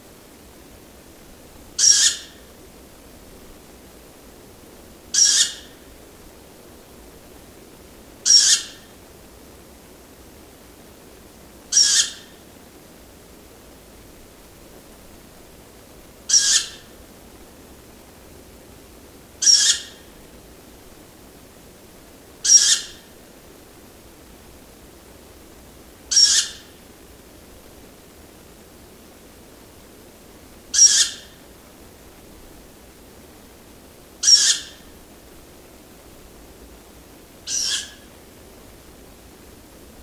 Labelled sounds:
Tawny Owl (Strix aluco)
- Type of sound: begging call